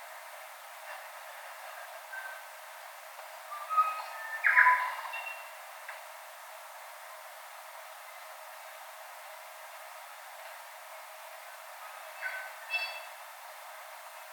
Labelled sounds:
New Zealand Bellbird (Anthornis melanura)
- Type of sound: song